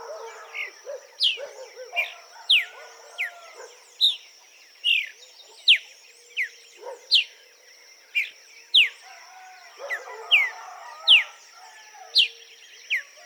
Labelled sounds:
Streaked Saltator (Saltator striatipectus)
- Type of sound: song
- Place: Mana Dulce, Cundinamarca, Colombia
- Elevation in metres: 380
- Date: 2020-06-23 06:00